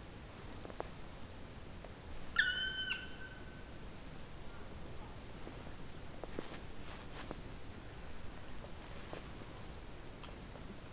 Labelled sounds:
Black Woodpecker (Dryocopus martius)